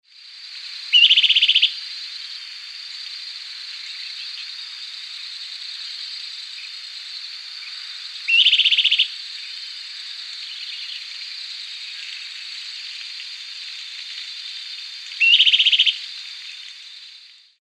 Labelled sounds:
Bran-colored Flycatcher (Myiophobus fasciatus)
- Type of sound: song
- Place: PN Iguazu, Misiones, Argentina
- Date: 1998-07-18